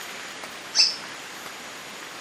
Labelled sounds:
White-throated Spadebill (Platyrinchus mystaceus)
- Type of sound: call
- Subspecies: niveigularis
- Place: ESEC de Murici, Murici-AL, Alagoas, Brazil
- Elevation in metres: 600
- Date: 2022-01-11 14:20